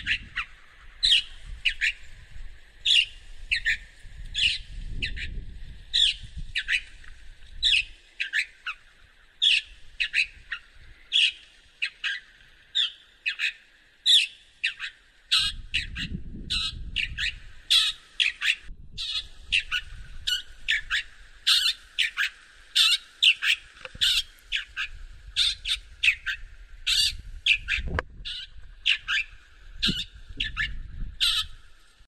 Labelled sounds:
San Cristobal Mockingbird (Mimus melanotis)
- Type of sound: song